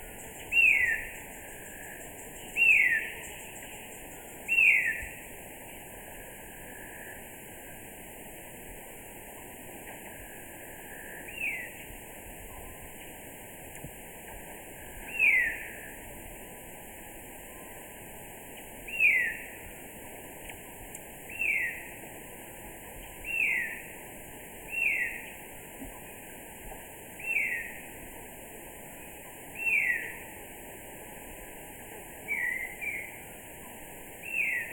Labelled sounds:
White-chested Alethe (Chamaetylas fuelleborni)
- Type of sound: call